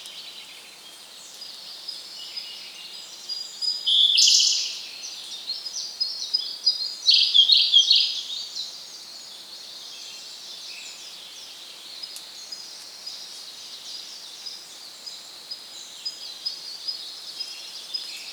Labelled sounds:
Common Chiffchaff (Phylloscopus collybita)
- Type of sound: song